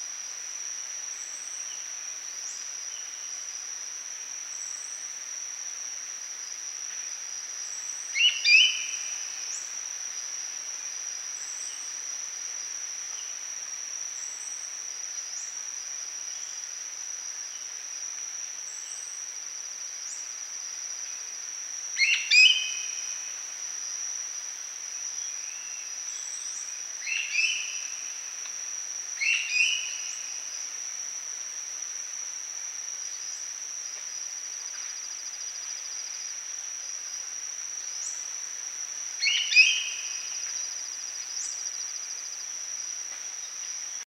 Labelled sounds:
Piping Crow (Corvus typicus)
- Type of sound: call